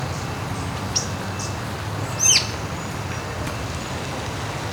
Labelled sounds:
Great Thrush (Turdus fuscater)
- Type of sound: call
- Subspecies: gigas
- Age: adult
- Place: Parque metropolitano Simón Bolívar, Bogotá, Cundinamarca, Colombia
- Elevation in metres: 2600
- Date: 2020-10-17 08:50